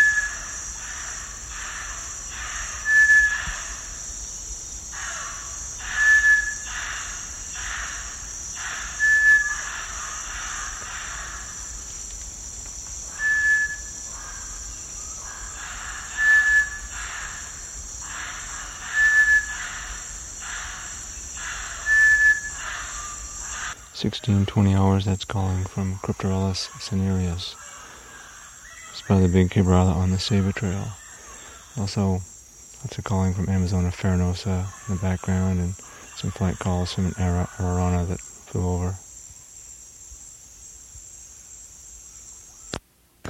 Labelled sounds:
Cinereous Tinamou (Crypturellus cinereus)
- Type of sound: song